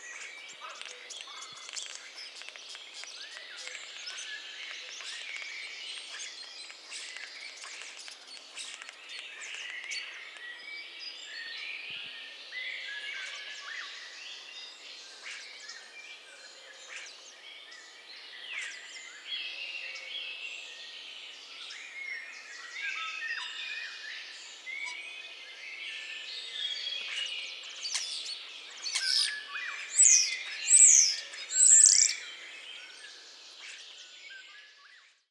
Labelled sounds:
Common Starling (Sturnus vulgaris)
- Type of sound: song